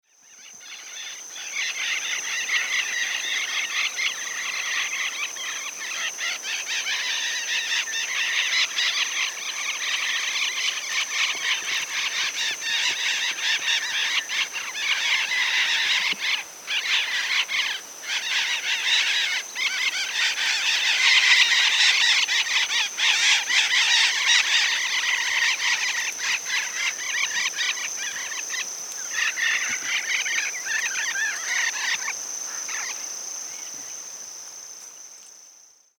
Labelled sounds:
Red-shouldered Macaw (Diopsittaca nobilis)
- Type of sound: call
- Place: El Pauji, Venezuela
- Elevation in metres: 900
- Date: 2010-12-02
- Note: a group of 20-22 birds